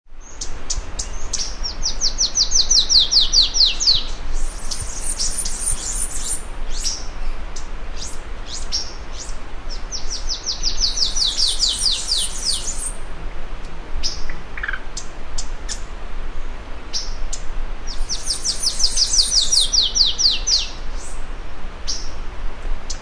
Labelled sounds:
Cuzco Warbler (Myiothlypis chrysogaster)
- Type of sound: call, song
- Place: Villa Rica area, Pasco, Peru
- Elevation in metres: 1650
- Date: 2010-07-18 13:30
- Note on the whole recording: After playback. Song vaguely two-parted, something I've never noticed in Cusco